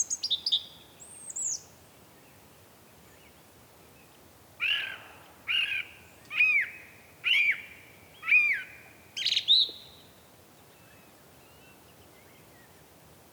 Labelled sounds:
Song Thrush (Turdus philomelos)
- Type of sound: song